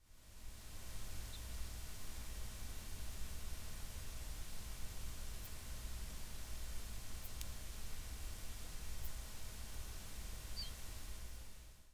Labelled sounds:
Ortolan Bunting (Emberiza hortulana)
- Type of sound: nocturnal flight call
- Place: Cordes-sur-Ciel, Tarn, Occitanie, France
- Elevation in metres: 300
- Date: 2018-08-26 05:10